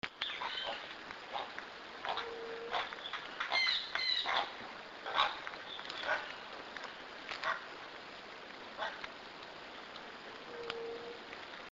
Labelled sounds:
Cocoi Heron (Ardea cocoi)
- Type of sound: call
- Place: Santo Antonio do Aracangua, Sao Paulo state, Brazil
- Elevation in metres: 385
- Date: 2006-12-31 10:45
- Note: Calls at breeding colony. Babies and adults on nest